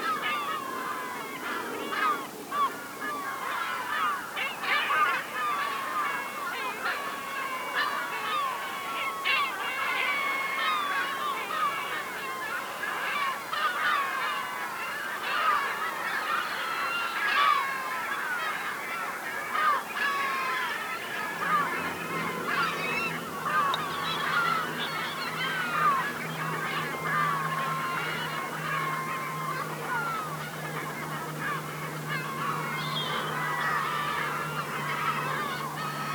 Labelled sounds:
Kelp Gull (Larus dominicanus)